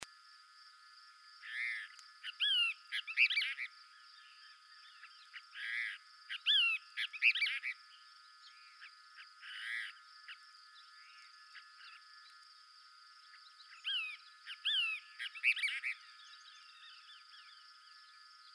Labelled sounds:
Cassin's Kingbird (Tyrannus vociferans)
- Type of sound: song
- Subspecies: vociferans
- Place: Portal, Arizona, United States
- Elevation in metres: 1400
- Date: 2011-07-12 19:31
- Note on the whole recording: 2nd recording of this individual; utility wire interference partially filtered, but still a problem